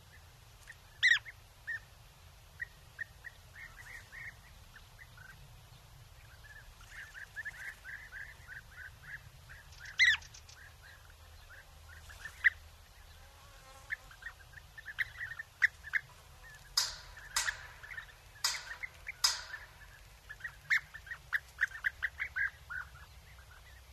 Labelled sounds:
European Bee-eater (Merops apiaster)